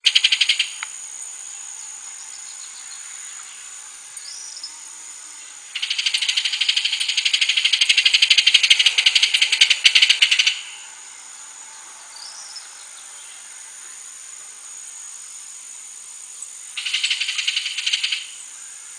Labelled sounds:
Ringed Kingfisher (Megaceryle torquata)
- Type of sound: flight call, song
- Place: Vidal Ramos, Santa Catarina, Brazil
- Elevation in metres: 360
- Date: 2012-03-21 10:49